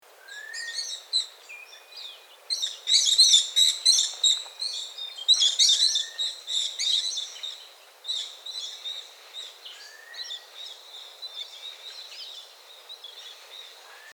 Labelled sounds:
Sulphur-winged Parakeet (Pyrrhura hoffmanni)
- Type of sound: call
- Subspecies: gaudens
- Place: Sendero Los Quetzales, Chiriqui Province, Panama
- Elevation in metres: 2400
- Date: 2009-03-22 07:40